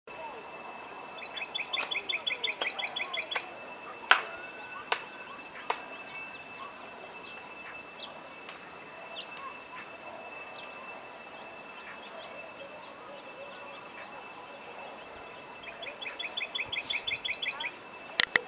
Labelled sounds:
Northern Cardinal (Cardinalis cardinalis)
- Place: Barranca del Ehecatl (near Ecatepec de Morelos), Ecatepec, Estado de México, Mexico
- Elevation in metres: 2300
- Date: 2022-08-05 09:00